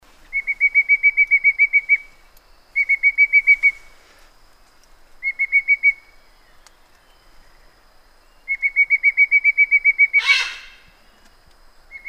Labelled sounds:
Ashy Robin (Heteromyias albispecularis)
- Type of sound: song
- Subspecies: albispecularis
- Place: Garden House, Arfak Mountains, Papua, Indonesia
- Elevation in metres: 1700
- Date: 2009-07-14 08:00